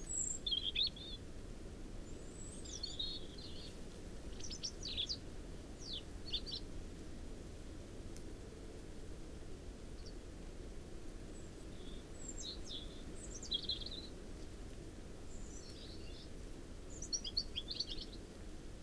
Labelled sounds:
European Robin (Erithacus rubecula)
- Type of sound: song